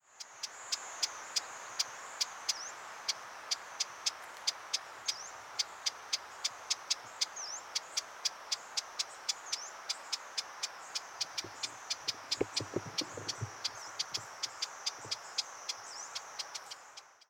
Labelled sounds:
Dalat Bush Warbler (Locustella idonea)
- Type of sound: call
- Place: Road above Da Tien restaurant, Vietnam
- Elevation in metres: 1400
- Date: 2019-12-31 09:30